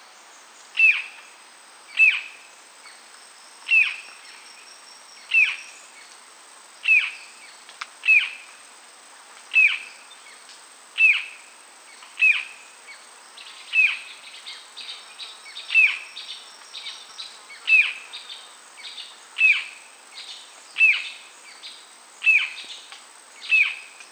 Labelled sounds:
White-browed Antbird (Myrmoborus leucophrys)